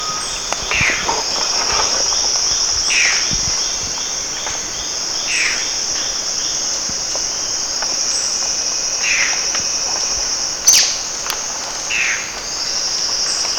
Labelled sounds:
Dusky-throated Antshrike (Thamnomanes ardesiacus)
- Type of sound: call
- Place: Sacha Lodge, Rio Napo, Orellana, Ecuador
- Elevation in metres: 250
- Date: 1998-03-04